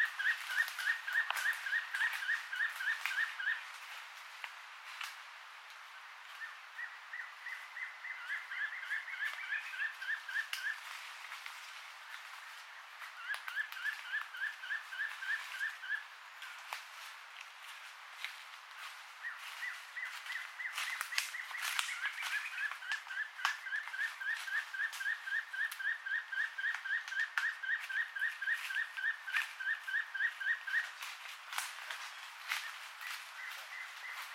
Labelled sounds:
Spotted Puffbird (Bucco tamatia)
- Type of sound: song